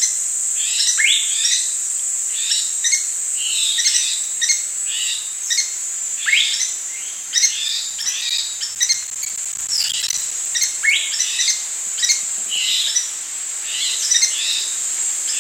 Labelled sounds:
White-bellied Tody-Tyrant (Hemitriccus griseipectus)
- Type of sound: call